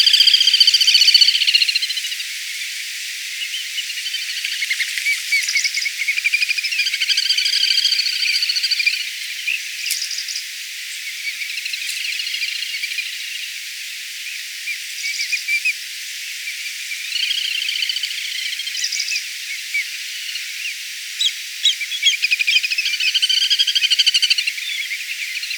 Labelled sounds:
Little Grebe (Tachybaptus ruficollis)
- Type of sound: call